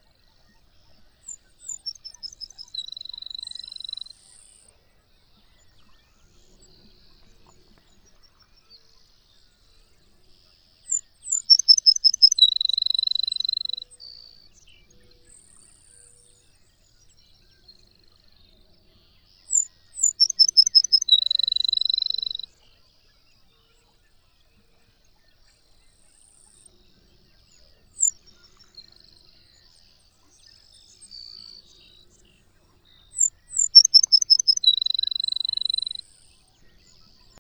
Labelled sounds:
Baird's Sparrow (Centronyx bairdii)
- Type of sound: song